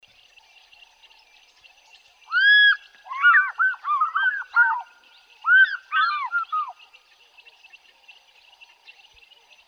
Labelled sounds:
African Fish Eagle (Haliaeetus vocifer)
- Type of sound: duet
- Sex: female, male
- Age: adult
- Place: Bela-Bela Local Municipality (near Pienaarsrivier), Bosveld, Limpopo, South Africa
- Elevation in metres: 1000
- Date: 2006-12-17 05:30